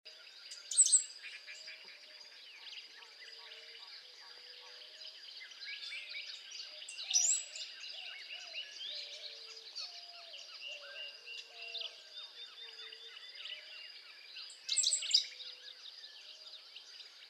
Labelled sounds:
Five-striped Sparrow (Amphispizopsis quinquestriata)
- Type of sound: song
- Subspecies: septentrionalis
- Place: Road to Santa Rosa at km 243 on Hwy 16, Sonora, Mexico
- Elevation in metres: 800
- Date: 2018-07-29 06:10
- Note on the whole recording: from a high, exposed perch, about 6 m up on a leafless branch of a thorn forest tree; interval shortened at 6:25; called individual No 1 recorded today of three